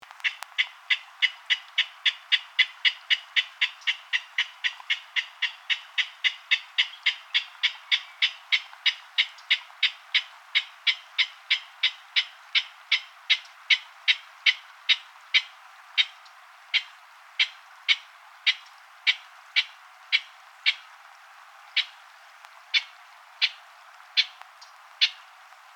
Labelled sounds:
Ridgway's Rail (Rallus obsoletus)
- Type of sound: call
- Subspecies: yumanensis
- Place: Imperial Dam, Imperial Co., California, United States
- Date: 2009-01-03 07:00